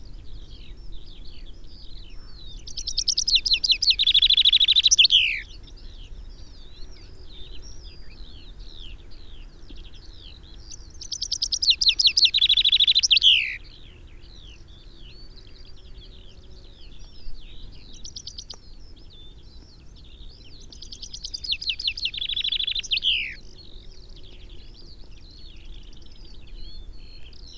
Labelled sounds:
Common Chaffinch (Fringilla coelebs)
- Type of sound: song
- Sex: male
- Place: Ryedale District (near West Lutton), North Yorkshire, England, United Kingdom
- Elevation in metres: 90
- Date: 2012-05-11 08:29